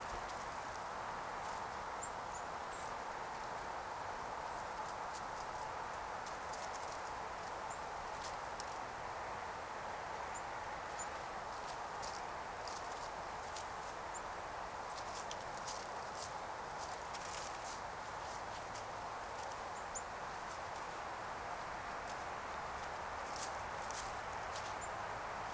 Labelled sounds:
Carolina Chickadee (Poecile carolinensis)
- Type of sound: call, sparrows kicking leaves
- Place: Valley Forge National Historical Park, Montgomery County, Pennsylvania, United States
- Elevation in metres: 60
- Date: 2017-01-16 14:36